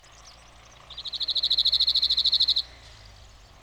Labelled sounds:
Cirl Bunting (Emberiza cirlus)
- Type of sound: song
- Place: Abriola, Provincia di Potenza, Basilicata, Italy
- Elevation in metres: 1100
- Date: 2016-07-10 18:00